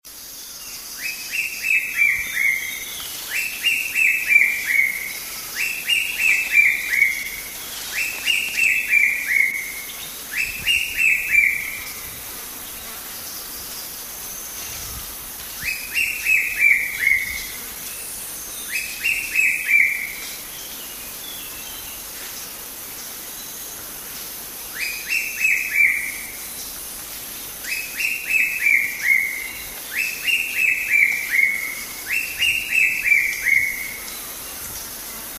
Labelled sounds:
Barred Long-tailed Cuckoo (Cercococcyx montanus)
- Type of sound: song
- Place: Ndundulu, Udzungwa Mts, Iringa Region, Tanzania
- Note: Very typical - this type I call the 'it will rain type' and therefore resemble the 'woodland' species the Red-chested Cuckoo's call